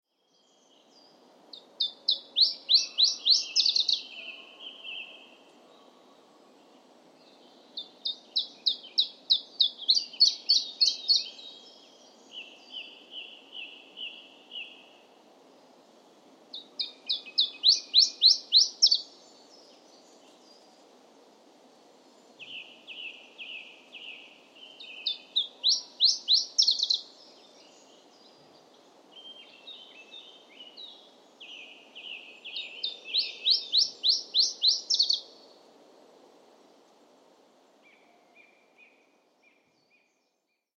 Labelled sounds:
Iberian Chiffchaff (Phylloscopus ibericus)
- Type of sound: song
- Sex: male
- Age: adult
- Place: A Selva Negra, Santiago de Compostela, A Coruña, Galicia, Spain
- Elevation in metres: 340
- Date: 2023-05-06 11:00